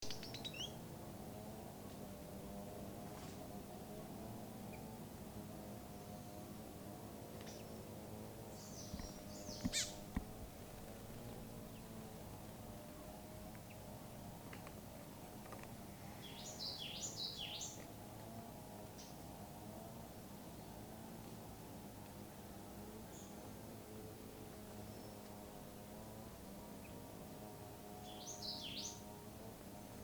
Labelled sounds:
Brown-capped Fantail (Rhipidura diluta)
- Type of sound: call
- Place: Poco Ranaka, Flores, Indonesia
- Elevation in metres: 1200
- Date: 2011-12-09 9:00